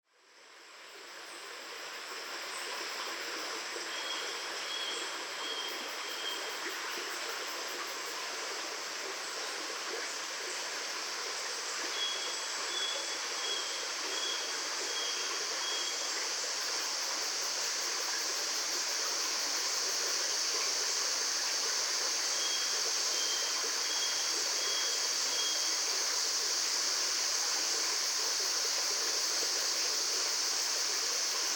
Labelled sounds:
Moluccan Goshawk (Accipiter henicogrammus)
- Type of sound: call
- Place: Lolobata National Park, Binagara Halmahera, Indonesia
- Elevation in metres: 190
- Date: 2015-01-04 10:16